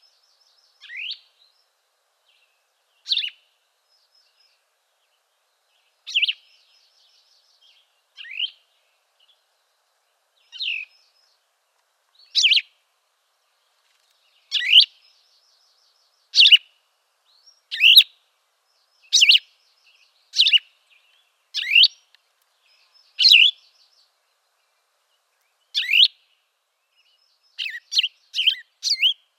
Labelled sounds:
Plumbeous Vireo (Vireo plumbeus)
- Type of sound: song